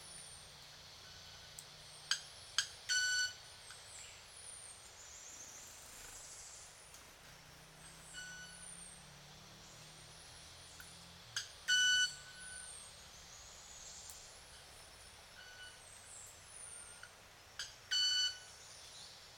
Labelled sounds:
Club-winged Manakin (Machaeropterus deliciosus)
- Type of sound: song